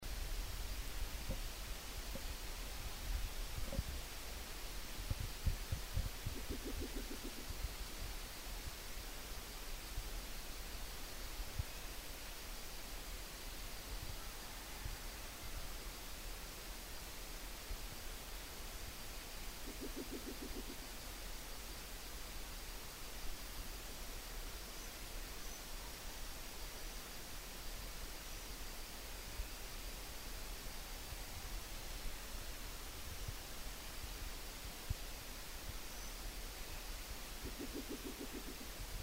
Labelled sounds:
Spectacled Owl (Pulsatrix perspicillata)
- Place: Manaure, Cesar. Serranía Perija, Colombia
- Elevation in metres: 650
- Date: 2010-01-16 5:25